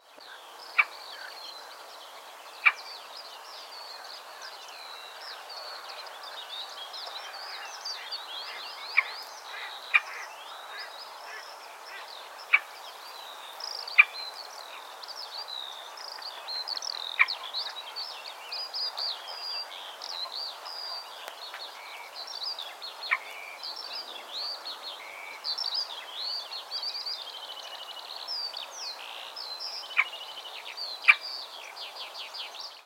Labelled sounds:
Red-necked Grebe (Podiceps grisegena)
- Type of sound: call
- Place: Wetteraukreis (near Echzell), Darmstadt, Hessen, Germany
- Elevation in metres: 130
- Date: 2018-04-15 11:30
- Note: die Schnalzlaute kommen vom Rothalstaucher, high pass filter